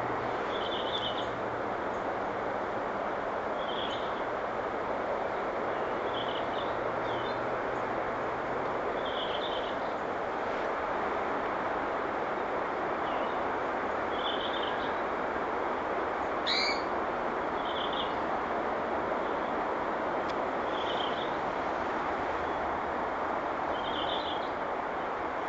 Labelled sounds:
Glossy-black Thrush (Turdus serranus)
- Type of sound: song